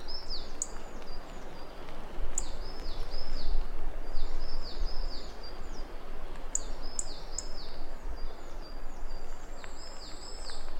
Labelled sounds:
European Robin (Erithacus rubecula)
- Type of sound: alarm call